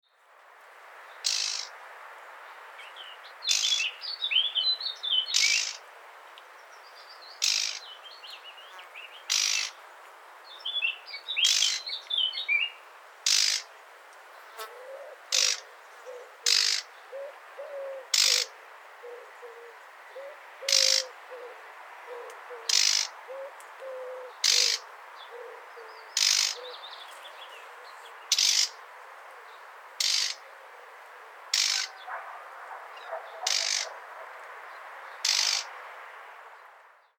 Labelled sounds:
Marsh Warbler (Acrocephalus palustris)
- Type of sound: alarm call
- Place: Mława, mławski, mazowieckie, Poland
- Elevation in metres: 130
- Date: 2015-07-01 15:00